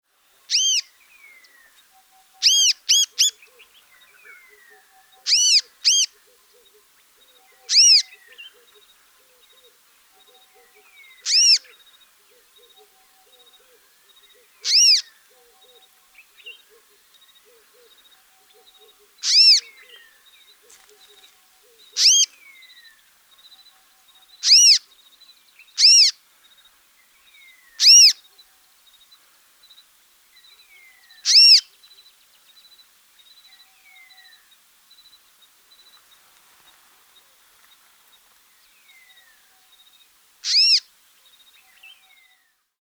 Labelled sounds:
Chirping Cisticola (Cisticola pipiens)
- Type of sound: call
- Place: Kalwelwa area, Mwinilunga, North-Western province, Zambia
- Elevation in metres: 1400
- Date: 2020-07-02